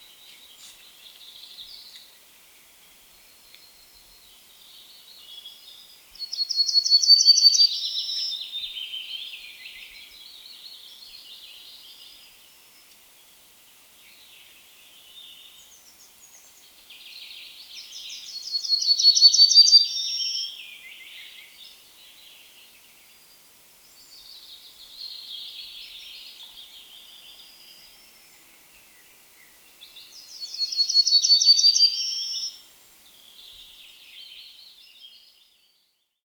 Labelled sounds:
Yellowhammer (Emberiza citrinella)
- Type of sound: song